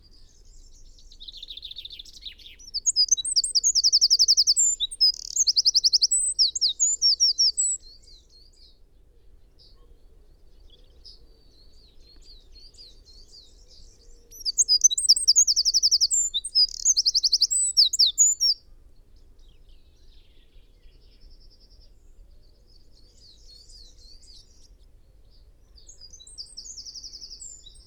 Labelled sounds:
Eurasian Wren (Troglodytes troglodytes)
- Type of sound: song
- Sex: male
- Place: Ryedale District (near West Lutton), North Yorkshire, England, United Kingdom
- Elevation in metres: 90
- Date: 2015-03-13 06:38